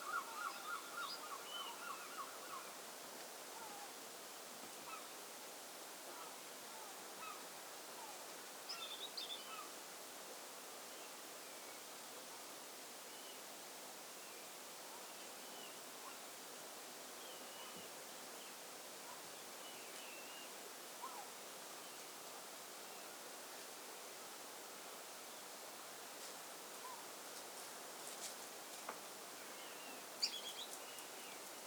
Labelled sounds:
Green Sandpiper (Tringa ochropus)
- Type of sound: call, flight call, nocturnal flight call
- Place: Knott End-on-Sea, Fylde, Lancashire, England, United Kingdom
- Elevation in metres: 0
- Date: 2020-08-09 04:23